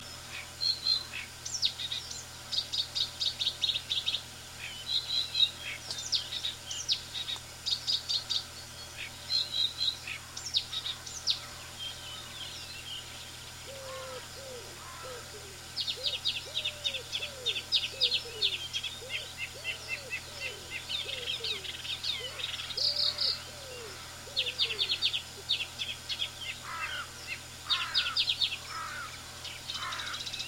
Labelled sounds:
Blyth's Reed Warbler (Acrocephalus dumetorum)
- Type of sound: song
- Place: Borrevannet, Horten, Vestfold, Norway
- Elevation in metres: 10
- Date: 1992-06-02 05:00
- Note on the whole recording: This recording is unmodified and starts about 25-minutes into a ca. 40 minute cassette recording. The habitat was scattered bushes and reeds bordering the lake and directly under overhead electricity cables. The birds song was not typical for the species and at the time there was discussion as to the birds identity although it has later been accepted by the Norwegian rare birds committee (NSKF)